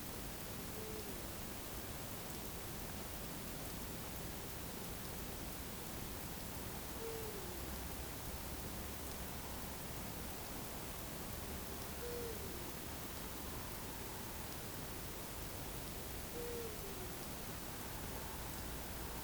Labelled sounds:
Long-eared Owl (Asio otus)
- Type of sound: song